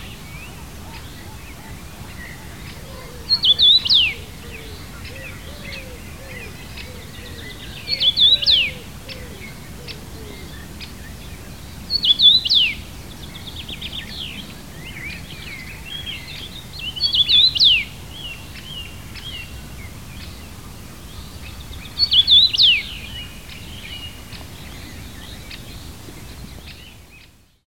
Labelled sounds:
Common Rosefinch (Carpodacus erythrinus)
- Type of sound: song